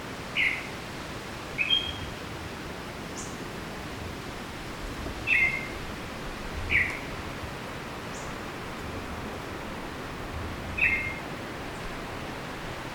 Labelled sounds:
Red-legged Thrush (Turdus plumbeus)